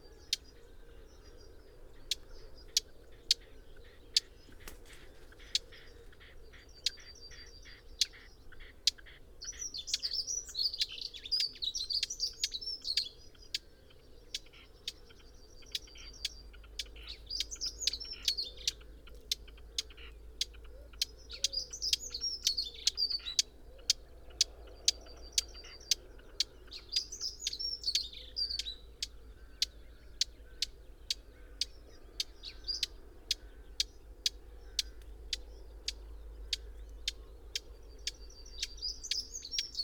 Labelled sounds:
Lesser Whitethroat (Curruca curruca)
- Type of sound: call